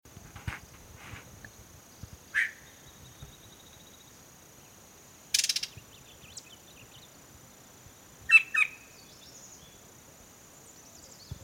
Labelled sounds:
Yellow-breasted Chat (Icteria virens)
- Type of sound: song
- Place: Vail, Pima County, Arizona, United States
- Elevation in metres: 1300
- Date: 2018-05-26 07:00
- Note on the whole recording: The bird was singing right overhead of me about 30' up in a willow, until it flew further back and sang from a new perch which you can hear the last note in the recording is from the new location. The riparian stretch of cottonwood and willows are in a desert grassland. It was an adult male singing on territory